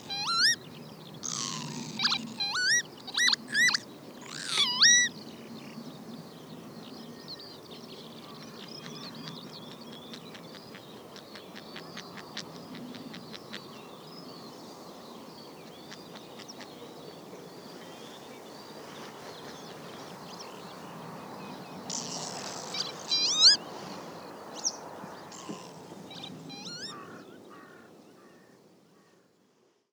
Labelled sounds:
Northern Lapwing (Vanellus vanellus)
- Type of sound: song